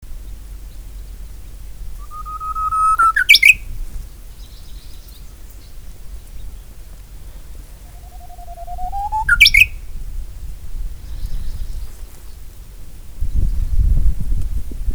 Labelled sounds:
Manchurian Bush Warbler (Horornis canturians)
- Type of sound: song
- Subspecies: borealis
- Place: Khasanskiy rayon, Primorskiy kray, Russian Federation
- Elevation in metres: 130
- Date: 2015-05-07 20:30